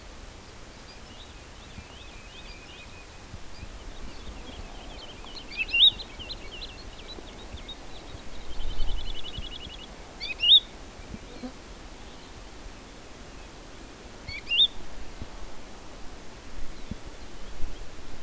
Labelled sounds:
Woodlark (Lullula arborea)
- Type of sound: call, song
- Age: adult
- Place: Valle de Lecrín (near Venta del Fraile), Granada, Andalucía, Spain
- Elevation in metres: 1300
- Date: 2023-04-30 11:00